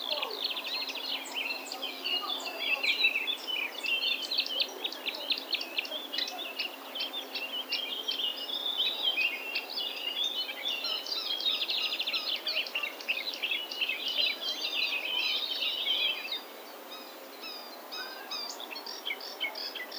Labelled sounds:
Marsh Warbler (Acrocephalus palustris)